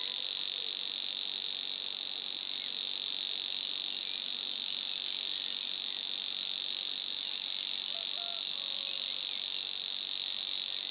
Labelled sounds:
Savi's Warbler (Locustella luscinioides)